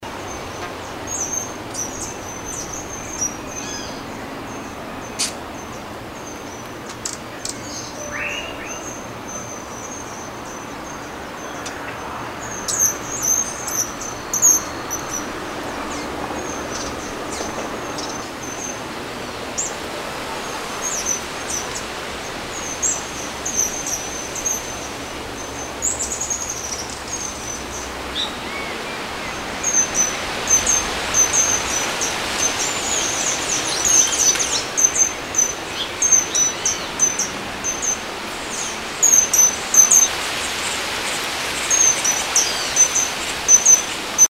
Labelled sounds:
Rufous-tailed Hummingbird (Amazilia tzacatl)
- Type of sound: song
- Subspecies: tzacatl
- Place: Hotel Bougainvillea, San Jose, Costa Rica
- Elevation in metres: 1200
- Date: 2012-06-28